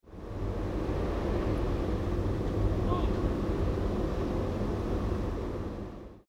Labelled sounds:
Eurasian Bittern (Botaurus stellaris)
- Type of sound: nocturnal flight call
- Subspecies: stellaris
- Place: Premià de Mar, Spain
- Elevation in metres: 0
- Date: 2022-04-08 02:30